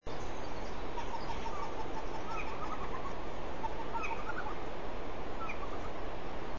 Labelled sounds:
Western Screech Owl (Megascops kennicottii)
- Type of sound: call
- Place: Fawn Creek, Marion County, Oregon, United States
- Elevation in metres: 600
- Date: 2022-05-21